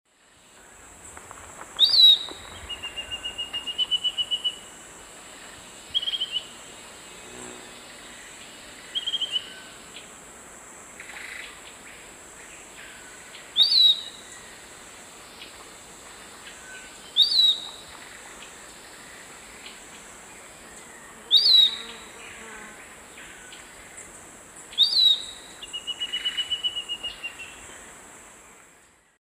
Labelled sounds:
Piratic Flycatcher (Legatus leucophaius)
- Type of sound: song
- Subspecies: leucophaius
- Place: Napo: 'Gareno (Guaponi) Lodge', Ecuador
- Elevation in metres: 480